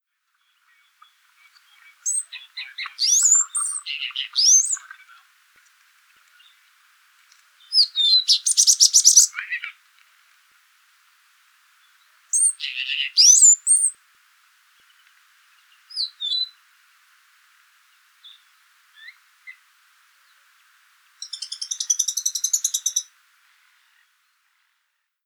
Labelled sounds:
Fiscal Flycatcher (Melaenornis silens)
- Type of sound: call
- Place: Kroonstad, Northern Free State, Free State, South Africa
- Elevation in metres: 1400
- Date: 2019-06-30 16:00
- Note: I saw a Myna fly into this tree Heard the strange call, and it sounded like tame Myna at first. Then I noticed Fiscal Flycatcher and assumed that was the call